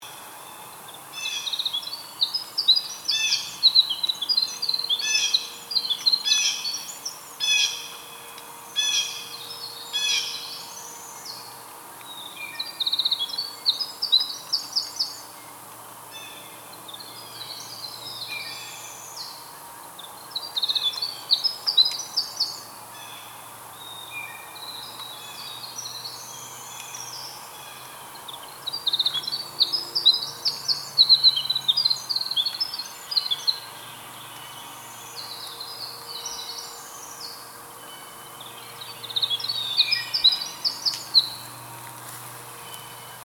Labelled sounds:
Winter Wren (Troglodytes hiemalis)
- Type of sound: song
- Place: Pine Hills Campground, Union County, Illinois, United States
- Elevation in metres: 150
- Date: 2020-11-06 09:00
- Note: About 20m away in deciduous woodland near creek